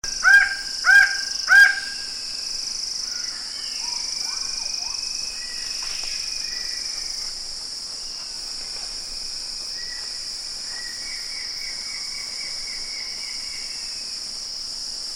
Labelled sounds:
Red Bird-of-paradise (Paradisaea rubra)
- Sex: male
- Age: adult
- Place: Waigeo Selatan, Raja Ampat Regency, West Papua, Indonesia
- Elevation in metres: 20
- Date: 2022-10-19 06:30